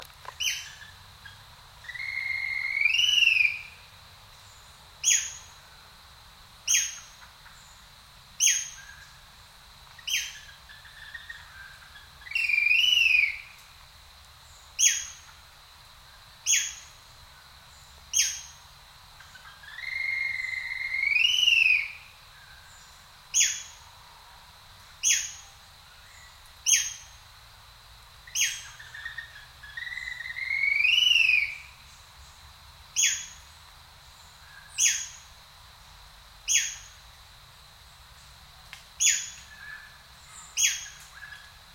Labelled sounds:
Russet-winged Spadebill (Platyrinchus leucoryphus)
- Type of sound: call, song
- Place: Urussanga, Santa Catarina, Brazil
- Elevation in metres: 160
- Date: 2015-07-01 17:30